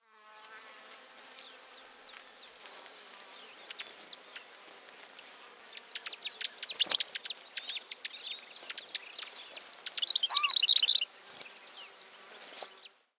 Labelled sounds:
Splendid Fairywren (Malurus splendens)
- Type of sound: call, song
- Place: Gluepot, South Australia, Australia
- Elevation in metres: 70
- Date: 2016-09-01 08:30